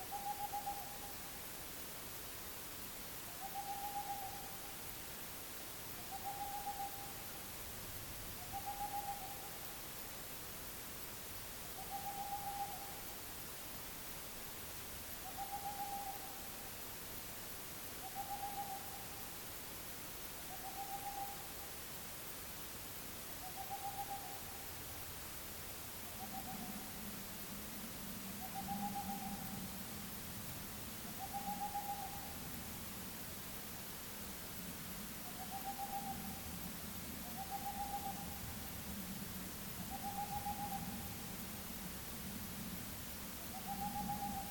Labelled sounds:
Boreal Owl (Aegolius funereus)
- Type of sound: song